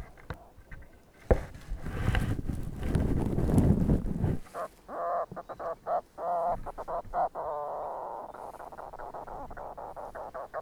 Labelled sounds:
Slender-billed Prion (Pachyptila belcheri)
- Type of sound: song